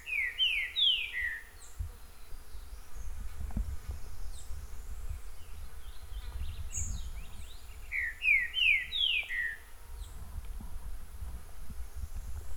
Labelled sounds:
Green-winged Saltator (Saltator similis)
- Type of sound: song